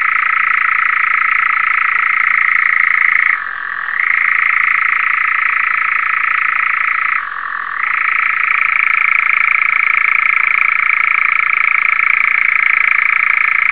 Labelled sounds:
European Nightjar (Caprimulgus europaeus)
- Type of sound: song